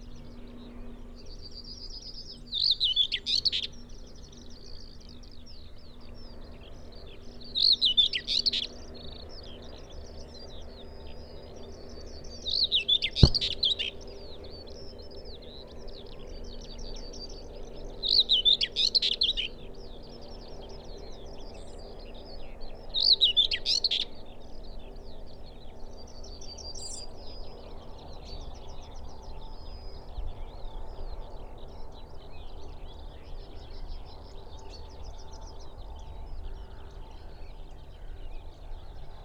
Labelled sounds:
Common Whitethroat (Curruca communis)
- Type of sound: song